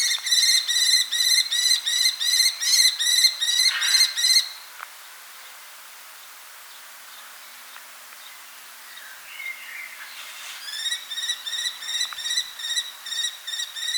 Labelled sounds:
Common Kestrel (Falco tinnunculus)
- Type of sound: begging call